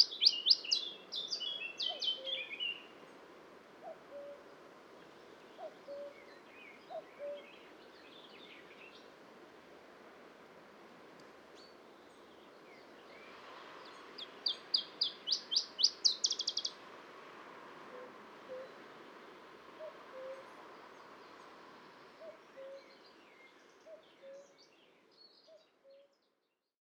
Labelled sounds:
Iberian Chiffchaff (Phylloscopus ibericus)
- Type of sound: song